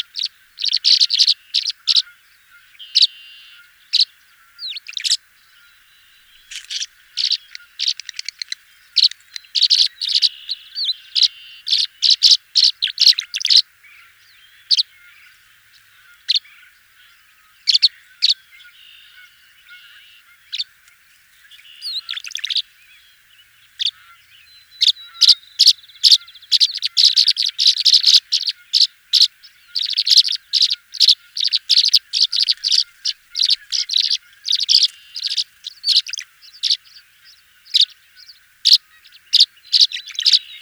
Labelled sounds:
Tree Swallow (Tachycineta bicolor)
- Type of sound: song